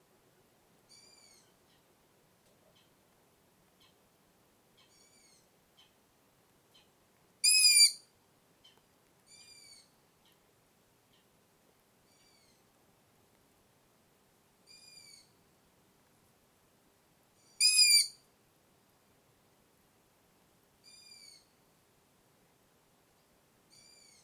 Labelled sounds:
Long-eared Owl (Asio otus)
- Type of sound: begging call
- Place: Bernissart, Hainaut, Wallonie, Belgium
- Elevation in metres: 20
- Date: 2017-06-10 22:00
- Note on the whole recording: Begging calls of 3 juv. Micro of H5N, HP filter 250Hz 6 dB